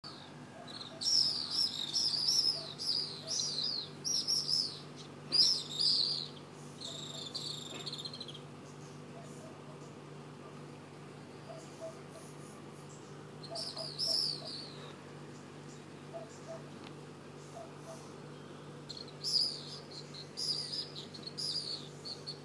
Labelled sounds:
Pacific Swift (Apus pacificus)
- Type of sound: alarm call, call
- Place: Sovetskaya Gavan', gorod Sovetskaya Gavan', Khabarovskiy kray, Russian Federation
- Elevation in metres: 60
- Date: 2016-08-18 13:00